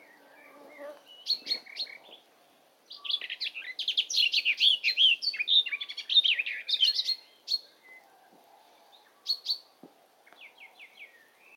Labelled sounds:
Barred Warbler (Curruca nisoria)
- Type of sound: song
- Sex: male
- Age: adult
- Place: Novi Grad, Općina Oprisavci, Brod-Posavina County, Croatia
- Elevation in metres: 80
- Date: 2023-05-03 12:00
- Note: habitat: extensive pasture with overgrown edges dominated by Crataegus sp. bushes; singing from foliage